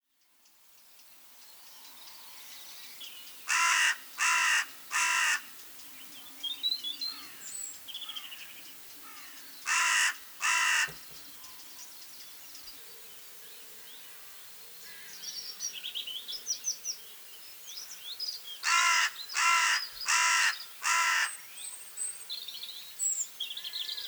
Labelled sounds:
Carrion Crow (Corvus corone)
- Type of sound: call
- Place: Anglesey (near Rhoslligwy), Isle of Anglesey, Wales, United Kingdom
- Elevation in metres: 10
- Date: 2021-05-02 06:00